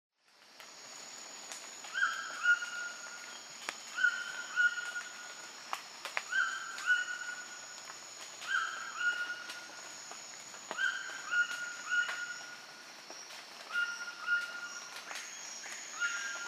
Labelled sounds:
White-throated Toucan (Ramphastos tucanus)
- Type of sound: song
- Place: Reserva Florestal Adolpho Ducke, Manaus, Amazonas, Brazil
- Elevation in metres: 80
- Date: 2014-07-17 08:00